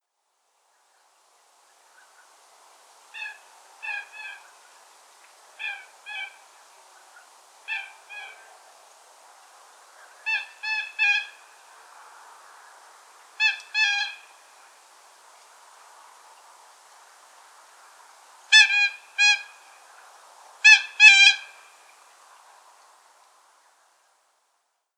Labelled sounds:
Eurasian Coot (Fulica atra)
- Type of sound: flight call
- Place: Arnhem, Arnhem, Gelderland, Netherlands
- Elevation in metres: 10
- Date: 2019-02-23 01:22